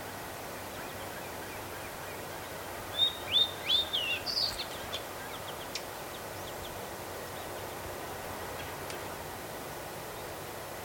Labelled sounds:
Red Fox Sparrow (Passerella iliaca)
- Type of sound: song